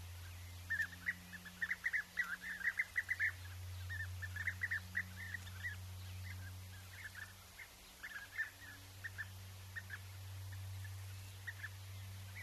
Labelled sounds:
European Bee-eater (Merops apiaster)